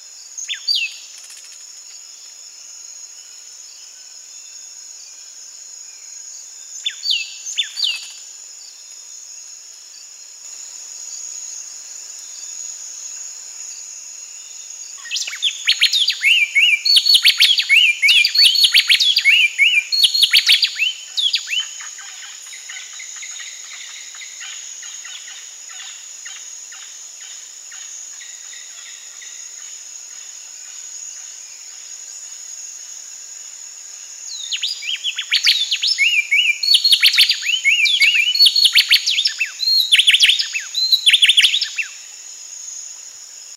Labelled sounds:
Bay Wren (Cantorchilus nigricapillus)